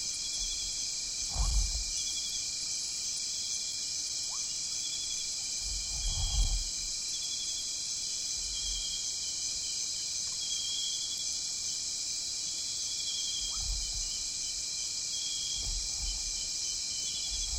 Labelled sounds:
Pauraque (Nyctidromus albicollis)